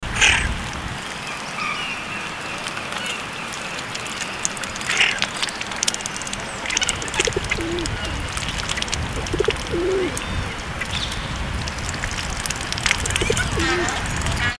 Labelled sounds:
Common Pochard (Aythya ferina)
- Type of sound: call
- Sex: female
- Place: St. James's Park, Westminter, London, United Kingdom
- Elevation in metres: 16
- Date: 2010-02-21 09:30
- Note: Also noise produced by bills in the water whilst feeding